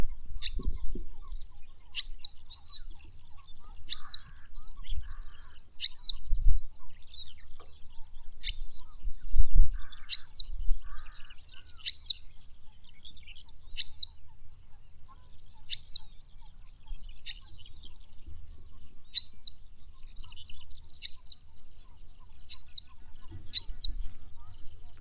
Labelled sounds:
Asian Short-toed Lark (Alaudala cheleensis)
- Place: Högönö-Taranaiin-Hüree, Rashaant, Bulgan, Mongolia
- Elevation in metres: 1300
- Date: 2023-06-02 05:39